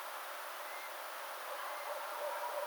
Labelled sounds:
Little Grebe (Tachybaptus ruficollis)
- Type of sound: nocturnal flight call
- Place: Marki, Wołomin County, Masovian Voivodeship, Poland
- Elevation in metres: 80
- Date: 2020-04-22 23:30